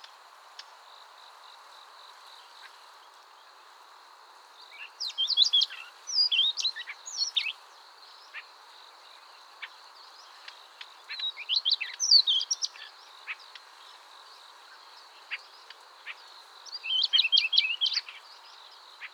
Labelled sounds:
Siberian Rubythroat (Calliope calliope)
- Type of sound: subsong